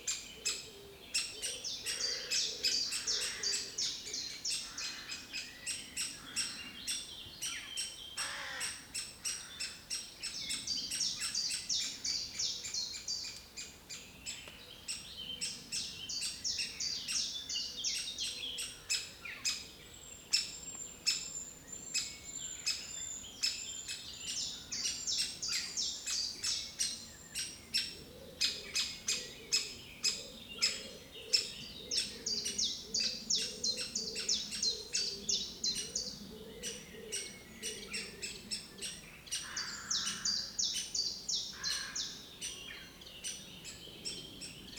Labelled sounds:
Great Spotted Woodpecker (Dendrocopos major)